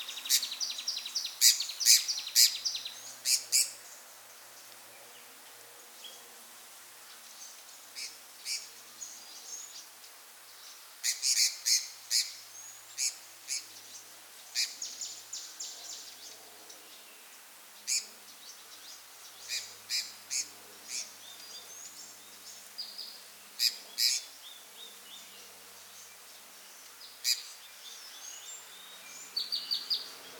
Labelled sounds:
Abyssinian Thrush (Turdus abyssinicus)
- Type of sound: call
- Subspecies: abyssinicus
- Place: Near Kabete Springs, Lower Kabete, Nairobi County, Kenya
- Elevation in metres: 1800
- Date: 2023-12-13 09:32